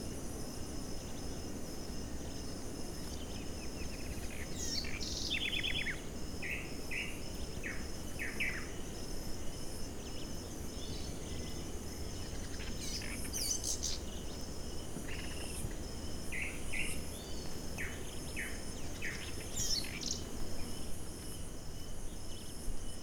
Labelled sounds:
House Wren (Troglodytes aedon)
- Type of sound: song